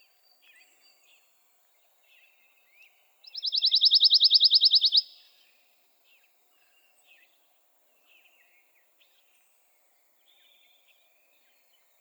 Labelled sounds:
Pine Warbler (Setophaga pinus)
- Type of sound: song